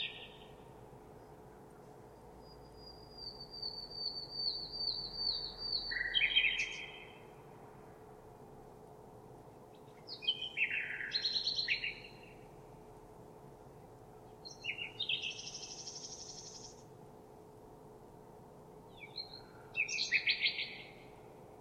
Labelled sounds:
Common Nightingale (Luscinia megarhynchos)
- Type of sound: song